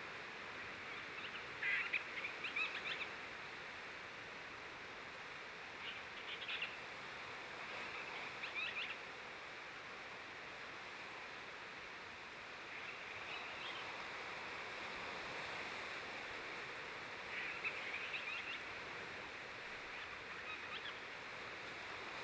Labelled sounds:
Band-rumped Storm Petrel (Hydrobates castro)
- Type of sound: song